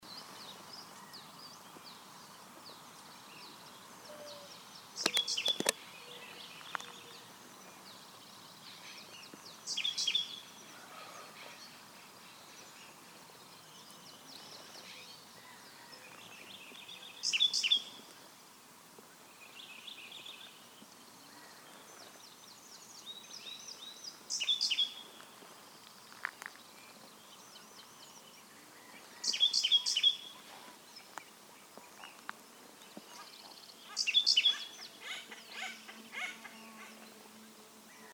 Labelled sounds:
Oak Titmouse (Baeolophus inornatus)
- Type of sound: call, song
- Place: Pinnacles National Park, San Benito County, California, United States
- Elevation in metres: 480
- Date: 2019-05-22 08:00